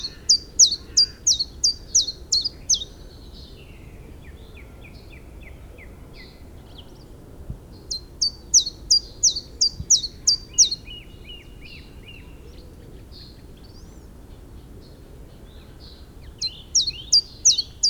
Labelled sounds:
Common Chiffchaff (Phylloscopus collybita)
- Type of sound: song
- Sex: male
- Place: Ryedale District (near West Heslerton), North Yorkshire, England, United Kingdom
- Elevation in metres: 160
- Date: 2012-04-09 07:45